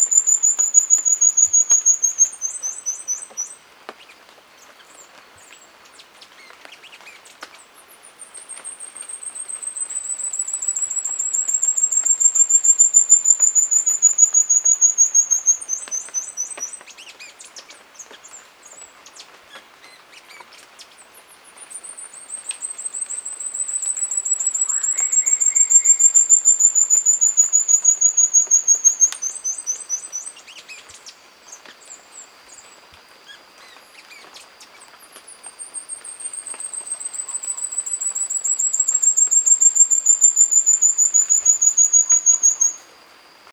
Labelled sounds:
Indigo Flowerpiercer (Diglossa indigotica)
- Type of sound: song